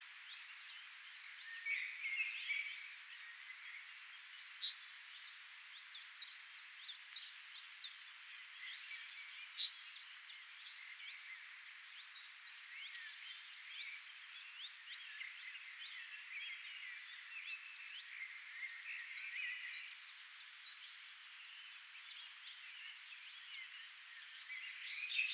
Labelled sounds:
Yellowhammer (Emberiza citrinella)
- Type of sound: call
- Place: Frankfurt am Main, Darmstadt, Hessen, Germany
- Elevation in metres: 110
- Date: 2016-04-18 15:00
- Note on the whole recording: high pass filter, einzelne Goldammer versteckt im Gebüsch auf freiem Feld. Es sind zwei Töne im wechsel. Ein heller Ton gefolgt von deinem dunkleren usw